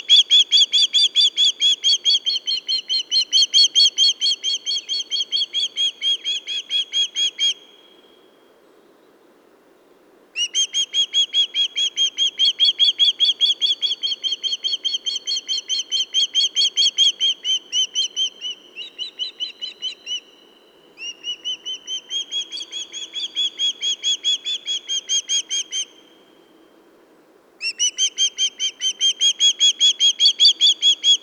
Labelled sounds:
Western Osprey (Pandion haliaetus)
- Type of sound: alarm call